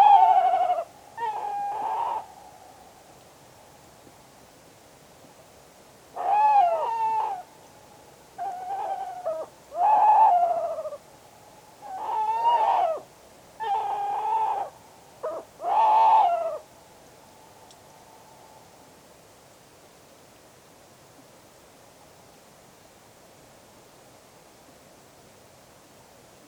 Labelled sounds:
Tawny Owl (Strix aluco)
- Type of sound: song